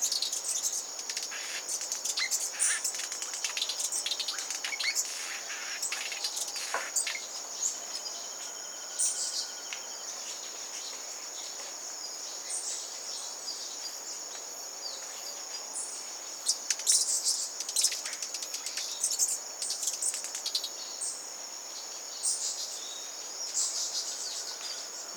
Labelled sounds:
Sparkling Violetear (Colibri coruscans)
- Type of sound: song